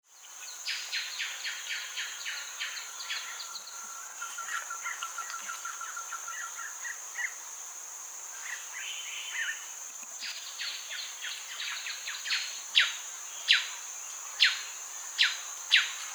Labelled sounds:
Yellow-eyed Bristlebill (Bleda ugandae)
- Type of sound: alarm call, call
- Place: Kirimia, Semuliki National Park, Bundibugyo, Western Region, Uganda
- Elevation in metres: 700
- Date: 2015-03-09 09:47